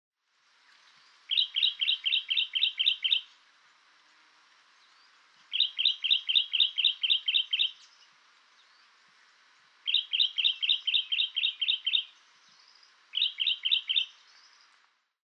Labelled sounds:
Bar-throated Apalis (Apalis thoracica)